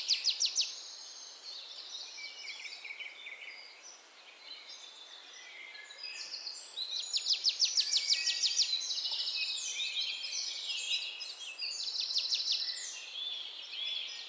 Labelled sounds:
Marsh Tit (Poecile palustris)
- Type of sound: song